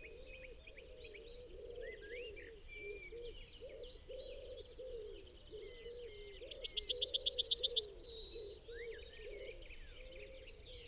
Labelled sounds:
Yellowhammer (Emberiza citrinella)
- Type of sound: song